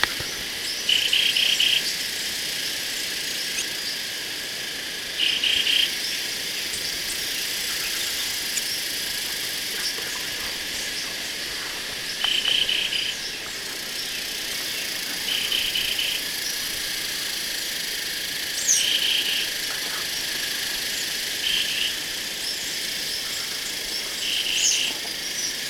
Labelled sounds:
Bronze-green Euphonia (Euphonia mesochrysa)
- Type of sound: call
- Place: Wayra reserve (near La Merced de Jondachi), Cantón Archidona, Napo, Ecuador
- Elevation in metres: 1300
- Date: 2021-09-13 09:00